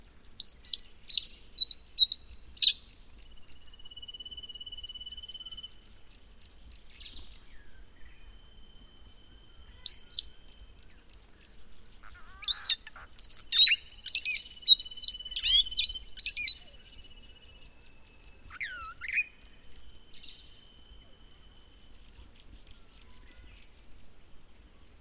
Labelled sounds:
Meyer's Parrot (Poicephalus meyeri)
- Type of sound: call
- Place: Nyabushozi (near Village), Kiruhura, Western Region, Uganda
- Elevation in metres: 1300
- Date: 2005-11-17 09:30
- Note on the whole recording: No modification. Wooded savannah in Lake Mburo NP, no exact coordinates